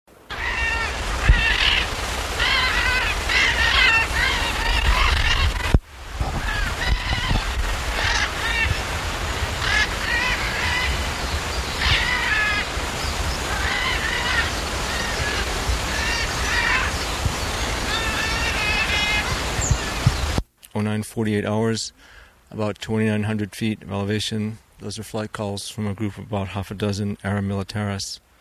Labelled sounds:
Military Macaw (Ara militaris)
- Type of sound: call
- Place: Peru Pantiacolla Lodge, Manu, Madre de Dios, Peru
- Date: 2000-06-14 9:48